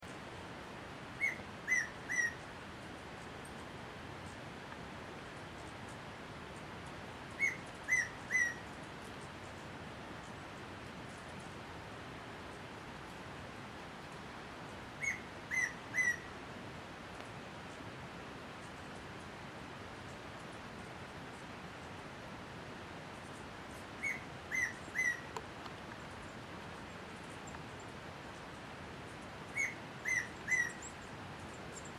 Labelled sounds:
Tawny Antpitta (Grallaria quitensis)
- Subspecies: quitensis
- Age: adult
- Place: Sendero Termas de Papallacta, Quijos, Napo, Ecuador
- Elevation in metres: 3300
- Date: 2015-10-11 10:30